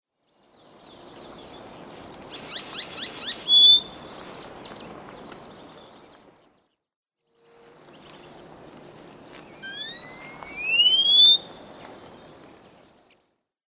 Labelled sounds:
Great-tailed Grackle (Quiscalus mexicanus)
- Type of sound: song?
- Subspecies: peruvianus
- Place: Manabí: Pedernales, Ecuador
- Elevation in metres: 20